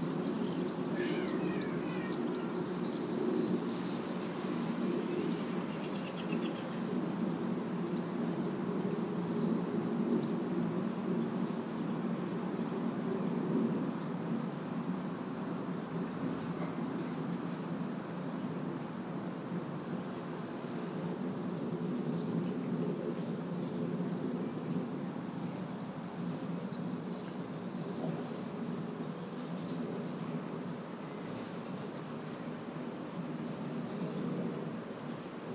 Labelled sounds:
Common Swift (Apus apus)
- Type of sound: call